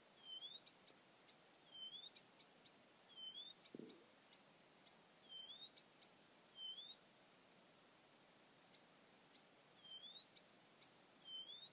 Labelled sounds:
Blyth's Reed Warbler (Acrocephalus dumetorum)
- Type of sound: song